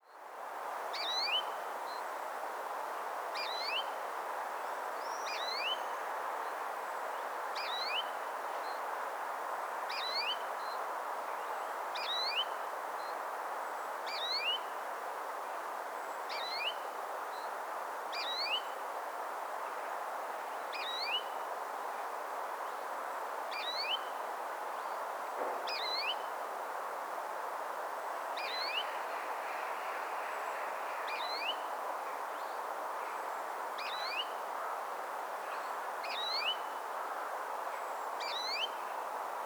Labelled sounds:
European Greenfinch (Chloris chloris)
- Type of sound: call
- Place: Tartu, Tartu City, Tartu maakond, Estonia
- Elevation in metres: 70
- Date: 2023-08-10 05:00
- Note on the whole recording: Cleeah-call. hpf